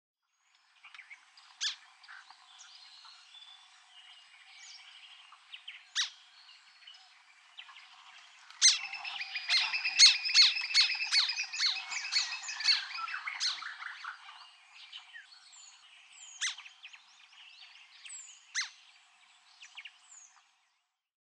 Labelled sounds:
Crested Treeswift (Hemiprocne coronata)
- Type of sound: call
- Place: Yala National Park, Sri Lanka
- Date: 2016-03-26 7:00